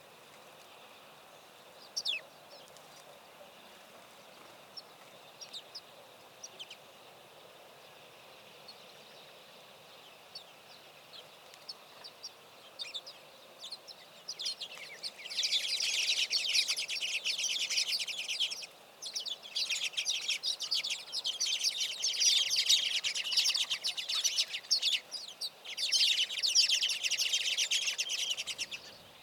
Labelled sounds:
Spanish Sparrow (Passer hispaniolensis)
- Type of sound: call